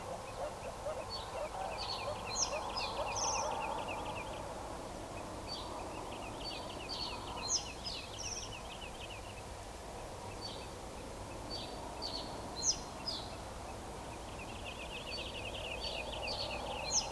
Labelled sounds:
Common Reed Bunting (Emberiza schoeniclus)
- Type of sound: song